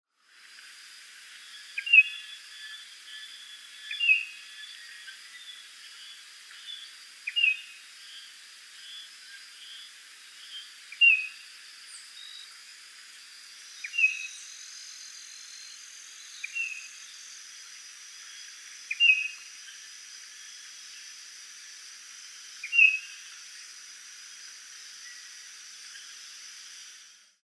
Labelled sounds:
Grey-breasted Wood Wren (Henicorhina leucophrys)
- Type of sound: call
- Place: Reserva Las Tangaras, Mindo, Pichincha, Ecuador
- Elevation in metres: 1400
- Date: 2013-12-15 16:44